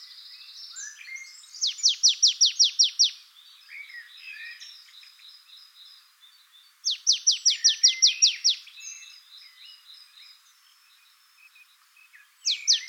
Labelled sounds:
Marsh Tit (Poecile palustris)
- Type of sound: song